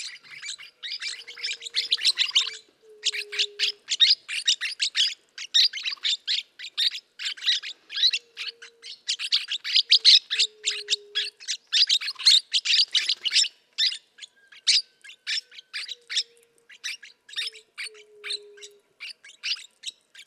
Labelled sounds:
Mexican Parrotlet (Forpus cyanopygius)
- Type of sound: call